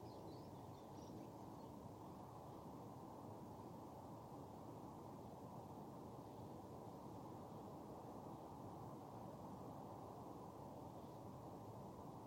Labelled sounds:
Common Wood Pigeon (Columba palumbus)
- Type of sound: song